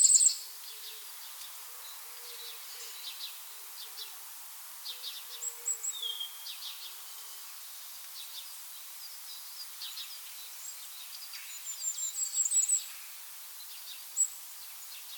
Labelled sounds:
Common Firecrest (Regulus ignicapilla)